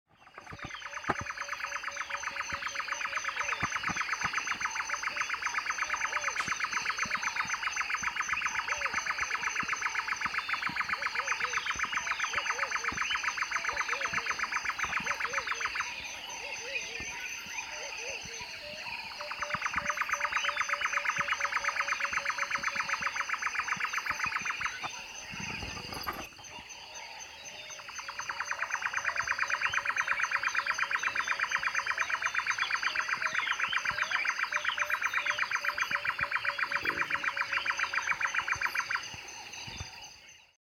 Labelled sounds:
Slender-tailed Nightjar (Caprimulgus clarus)
- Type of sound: song
- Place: Gembe Hills, Kenya
- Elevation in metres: 1350
- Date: 2017-11-28 05:30